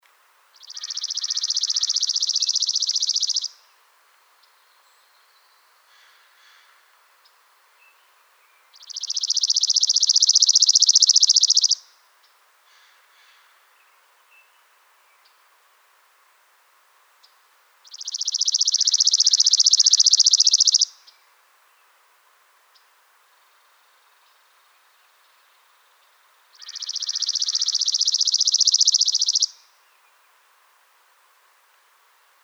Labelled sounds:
Chipping Sparrow (Spizella passerina)
- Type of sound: song
- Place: Jasper National Park (near Jasper), Division No. 15, Alberta, Canada
- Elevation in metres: 1100
- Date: 2014-06-12 05:58
- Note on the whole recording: oink call at some distance; two Ravens were being chased by a flock of eight American Crows